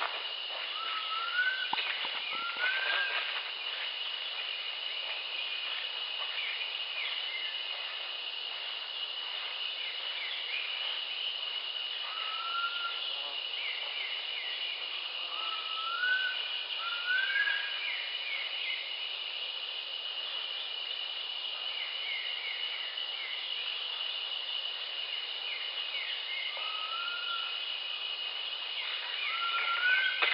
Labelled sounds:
Black Cuckoo (Cuculus clamosus)
- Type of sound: song
- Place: Bobiri Butterfly Reserve, Ghana
- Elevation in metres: 220
- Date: 2014-04-17 17:40
- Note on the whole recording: Both low and high noise filtered out